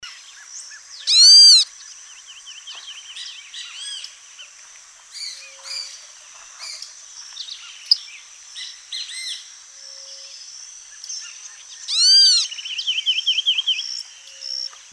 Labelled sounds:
Great Kiskadee (Pitangus sulphuratus)
- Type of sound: call, duet
- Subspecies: sulphuratus
- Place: fields S of Peperpot plantation, Meerzorg, Commewijne, Suriname
- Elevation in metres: 10
- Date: 2019-08-08 08:03